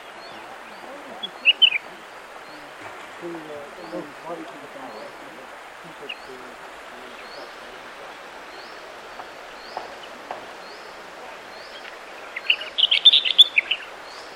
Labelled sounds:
Brown-breasted Bulbul (Pycnonotus xanthorrhous)
- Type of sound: song
- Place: Changqing nature reserve, Shaanxi, China
- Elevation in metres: 2000
- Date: 2015-05-25 09:30